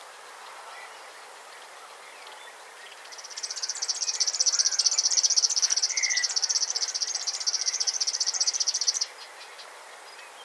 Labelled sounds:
River Warbler (Locustella fluviatilis)
- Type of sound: song
- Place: Pretoria, City of Tshwane Metropolitan Municipality, Gauteng, South Africa
- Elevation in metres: 1295
- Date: 2022-03-20 06:50
- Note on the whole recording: Recording wasn't modified significantly. Bird was low down in shrubs, it was early morning